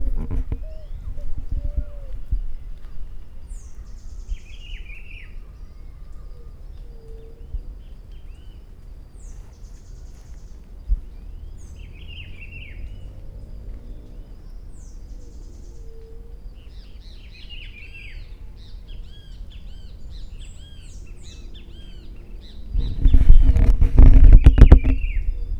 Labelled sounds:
Saffron-billed Sparrow (Arremon flavirostris)
- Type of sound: call, song
- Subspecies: polionotus
- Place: Santa Cruz de Monte Castelo, Paraná, Brazil
- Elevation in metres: 420
- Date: 2022-09-13 07:53
- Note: Recorded in Semidecidual Forest